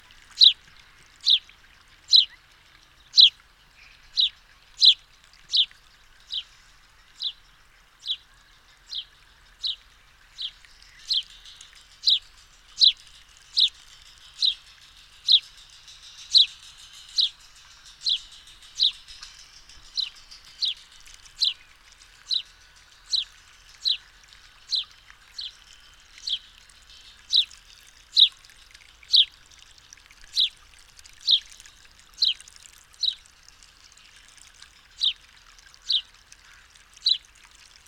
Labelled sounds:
House Sparrow (Passer domesticus)
- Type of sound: call
- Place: HaArava Region (near Eilat), Be'er Sheva, South District, Israel
- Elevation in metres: 10
- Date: 2019-03-27 11:30